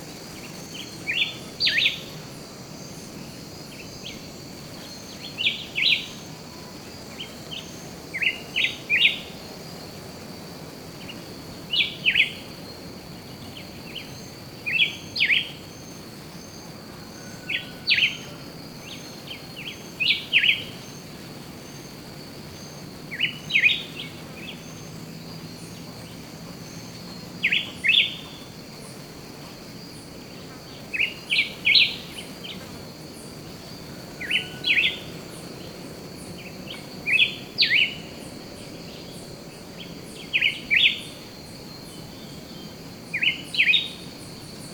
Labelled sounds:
Black-whiskered Vireo (Vireo altiloquus)
- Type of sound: song